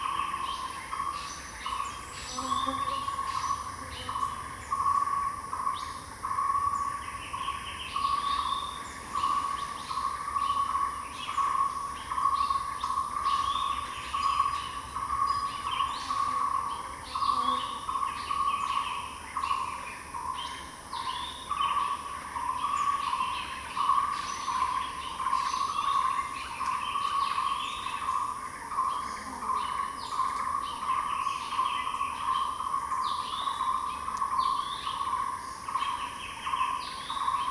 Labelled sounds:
Blue-throated Barbet (Psilopogon asiaticus)